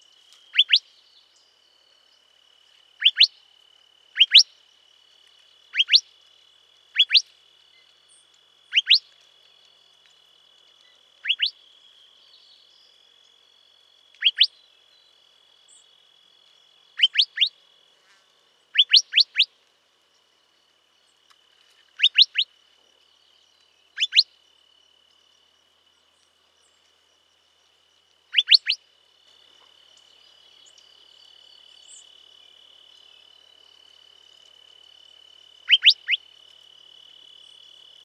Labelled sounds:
Curve-billed Thrasher (Toxostoma curvirostre)
- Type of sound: call